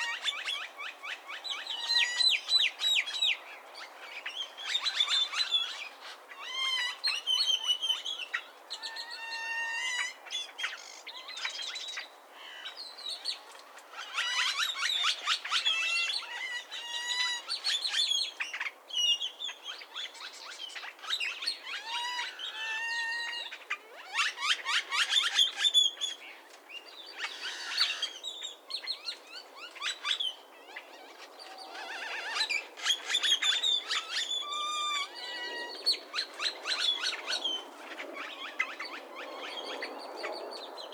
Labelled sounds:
Great-tailed Grackle (Quiscalus mexicanus)